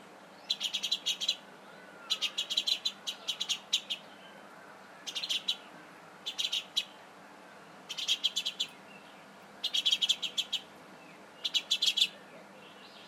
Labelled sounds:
House Sparrow (Passer domesticus)
- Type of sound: alarm call